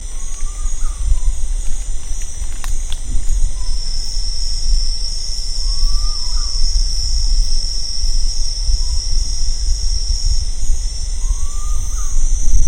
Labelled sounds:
Gould's Frogmouth (Batrachostomus stellatus)
- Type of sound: alarm call, song
- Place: Sumay, Tebo Regency, Jambi, Indonesia
- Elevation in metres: 110
- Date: 2015-06-22 18:34